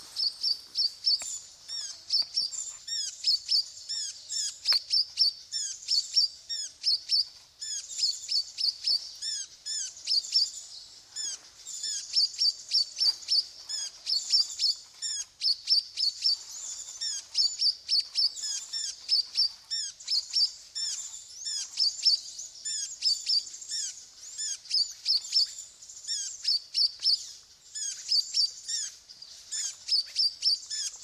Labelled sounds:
Van Hasselt's Sunbird (Leptocoma brasiliana)
- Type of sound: song
- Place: Adampur Forest, Bangladesh
- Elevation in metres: 50
- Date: 2017-01-13 9:50
- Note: Multiple birds calling/singing at close range. In the background you can hear Wouter's camera clicking